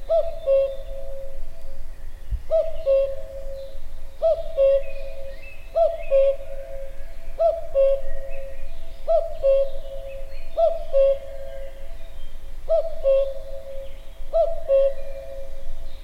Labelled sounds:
Common Cuckoo (Cuculus canorus)
- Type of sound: song